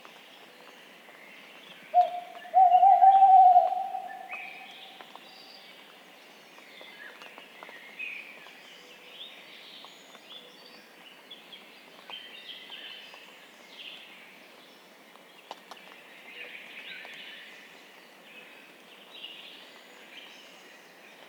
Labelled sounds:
Tawny Owl (Strix aluco)
- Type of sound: song